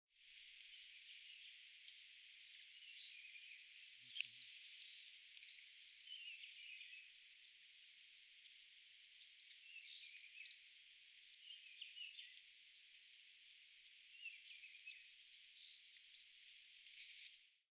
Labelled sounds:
Mountain Wren (Troglodytes solstitialis)
- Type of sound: song
- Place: Bosque Paja Blanca, Chota, Cajamarca, Peru
- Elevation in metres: 2900
- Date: 2008-08-07 09:48